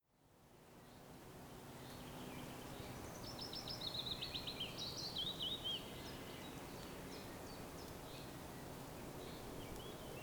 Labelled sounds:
Willow Warbler (Phylloscopus trochilus)
- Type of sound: song
- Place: Naturpark Stromberg-Heuchelberg, Baden-Württemberg, Germany
- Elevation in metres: 280
- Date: 2017-04-29 16:09